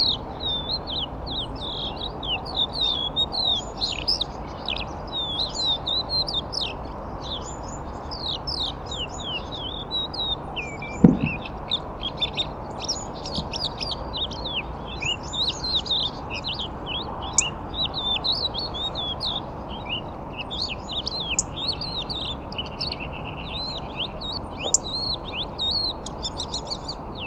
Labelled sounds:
Crested Lark (Galerida cristata)